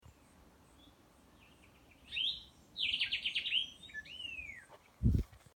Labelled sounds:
Sombre Greenbul (Andropadus importunus)
- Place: Kirstenbosch Botanical Garden, Cape Town, Western Cape, South Africa
- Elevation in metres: 130
- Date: 2019-12-15 14:00
- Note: I sadly could not see the bird, but it came from a small tree inside Kirstenbosch garden. It was a beautiful sunny day with not much wind